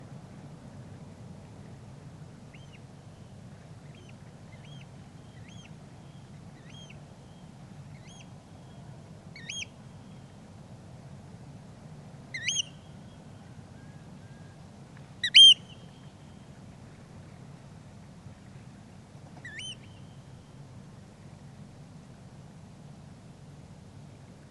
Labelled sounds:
Eurasian Oystercatcher (Haematopus ostralegus)
- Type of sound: nocturnal flight call
- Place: Derrynafinnia, County Cork, Ireland
- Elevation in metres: 0
- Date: 2022-10-13 00:00